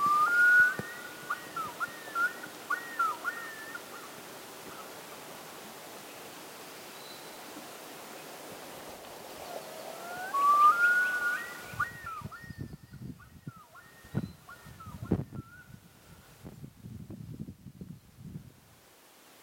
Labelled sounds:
Common Loon (Gavia immer)
- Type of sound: song